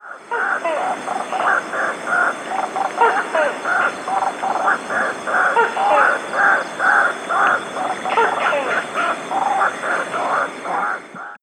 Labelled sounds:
White-breasted Waterhen (Amaurornis phoenicurus)
- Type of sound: song
- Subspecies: phoenicurus
- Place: Huay Sala Reservoir, Muang Yai, Wiang Kaen District, Chiang Rai, Thailand
- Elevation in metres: 440
- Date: 2022-12-01 17:52
- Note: Toukay gecko in backgroun